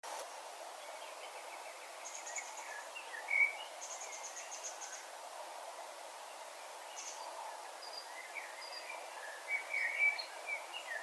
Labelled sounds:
Song Thrush (Turdus philomelos)
- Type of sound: alarm call, song
- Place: Augsburg, Hugenotten Weg -7brusta.nihol, Germany
- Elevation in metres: 500
- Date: 2017-05-16 21:30
- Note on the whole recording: in mixed forest -- sound was trapped -habi-{cree}